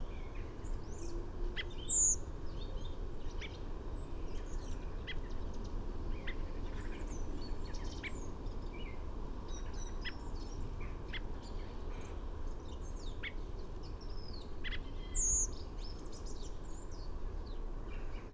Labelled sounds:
Redwing (Turdus iliacus)
- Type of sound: call, subsong
- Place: Knockabbey, Louth, County Louth, Ireland
- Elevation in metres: 40
- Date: 2023-01-25 12:00